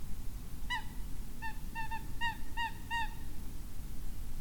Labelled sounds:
Eurasian Coot (Fulica atra)
- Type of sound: nocturnal flight call
- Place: Great Britain (near Dinnington), South Yorkshire, England, United Kingdom
- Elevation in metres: 110
- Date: 2020-05-04 01:00